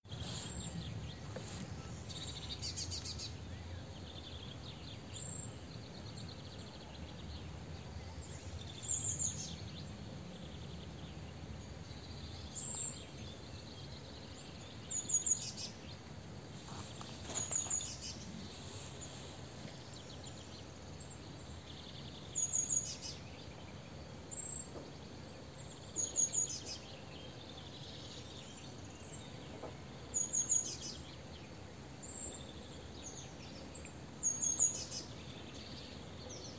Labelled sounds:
Eurasian Blue Tit (Cyanistes caeruleus)
- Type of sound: song
- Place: Cuenca Alta del Manzanares (near Miraflores de la Sierra), Madrid, Community of Madrid, Spain
- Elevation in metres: 1000
- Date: 2020-05-20 8:24